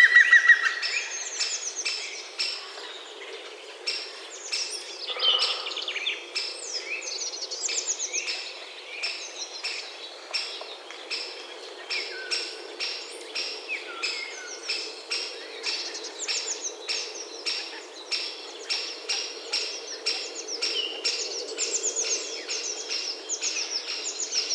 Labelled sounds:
European Green Woodpecker (Picus viridis)
- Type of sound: song